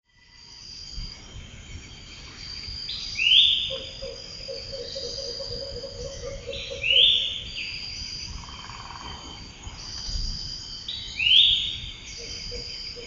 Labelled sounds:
Horsfield's Babbler (Malacocincla sepiaria)
- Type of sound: song
- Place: Upper Maruwai catchment, Central Kalimantan, Indonesia
- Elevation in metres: 300
- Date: 2006-03-07 6:50
- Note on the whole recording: Tall kerangas/mixed dipterocarp forest. Previously erroneously ascribed to Black-capped Babbler (Pellorneum capistratum)